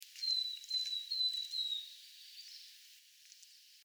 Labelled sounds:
Northern Beardless Tyrannulet (Camptostoma imberbe)
- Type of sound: song
- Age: adult
- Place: Lower Eagle Creek, Greenlee County, Arizona, United States
- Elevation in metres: 1000
- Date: 2020-05-28 17:44
- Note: one 'day song'; near the edge of the range of the species (known from here)